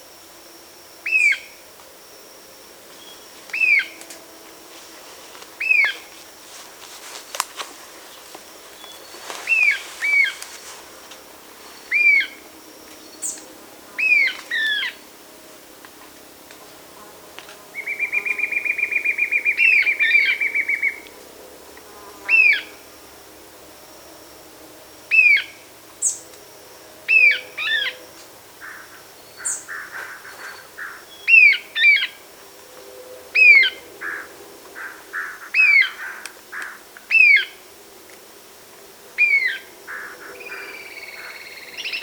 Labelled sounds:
Western Fire-eye (Pyriglena maura)